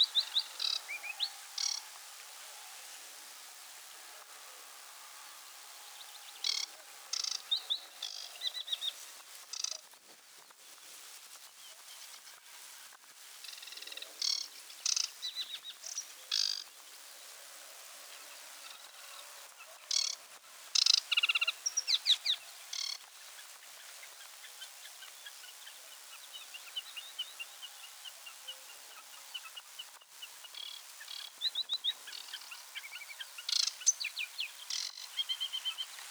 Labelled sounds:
Aquatic Warbler (Acrocephalus paludicola)
- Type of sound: song